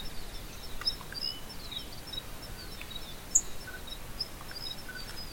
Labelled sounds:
White-winged Black Tyrant (Knipolegus aterrimus)
- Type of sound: song
- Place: Los Gigantes, Córdoba, Argentina
- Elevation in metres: 2000
- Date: 2016-12-01 19:00